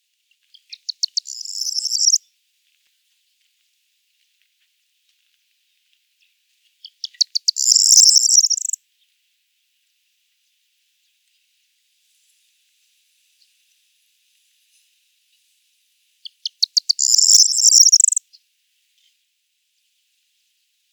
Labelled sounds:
Corn Bunting (Emberiza calandra)
- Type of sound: song
- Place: Castiglione della Pescaia, Provincia di Grosseto, Toscana, Italy
- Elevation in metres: 0
- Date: 2017-04-08 14:00